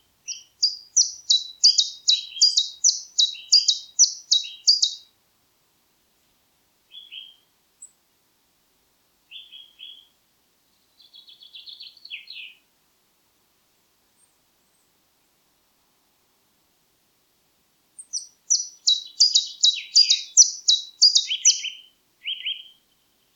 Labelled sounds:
Common Chiffchaff (Phylloscopus collybita)